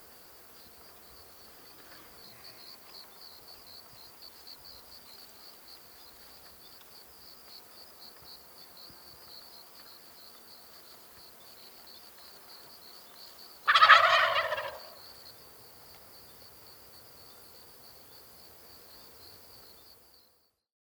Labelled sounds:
Wild Turkey (Meleagris gallopavo)
- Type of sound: call